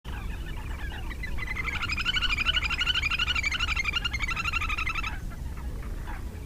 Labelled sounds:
Little Grebe (Tachybaptus ruficollis)
- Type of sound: call
- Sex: female, male
- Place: doñana visitable, sevilla, andalucía, Spain
- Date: 2017-03-20
- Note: Dúo de pareja. grabado en un canal con sus orillas cubiertas de vegetación densa